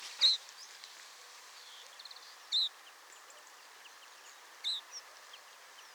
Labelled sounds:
Common Reed Bunting (Emberiza schoeniclus)
- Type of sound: "dzieuh" call, flight call
- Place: Biscarrosse, Landes, Nouvelle-Aquitaine, France
- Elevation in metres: 20
- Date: 2019-10-27 08:00